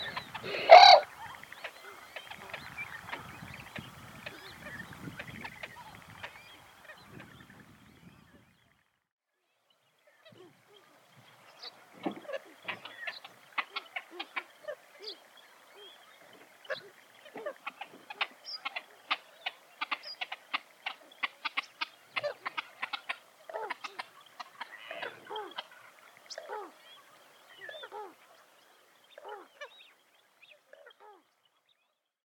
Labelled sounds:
Great Crested Grebe (Podiceps cristatus)
- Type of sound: call, frogs
- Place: City of Matlosana (near Hartbeesfontein), Southern DC, North West, South Africa
- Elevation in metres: 1400
- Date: 2022-04-06 08:30